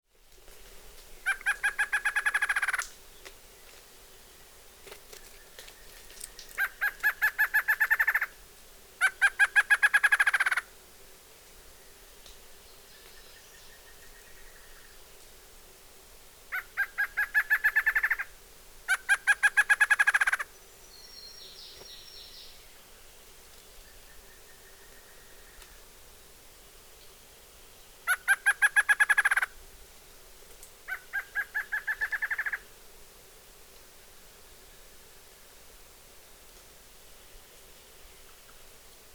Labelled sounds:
Planalto Slaty Antshrike (Thamnophilus pelzelni)
- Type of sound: duet, song
- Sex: female, male
- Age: adult
- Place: Lençóis, Bahia, Brazil
- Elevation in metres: 340
- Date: 2020-07-22 07:30